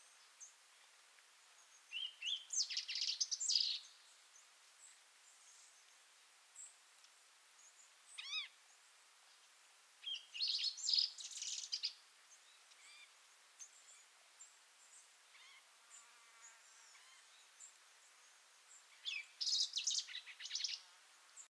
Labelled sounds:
Green-tailed Towhee (Pipilo chlorurus)
- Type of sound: song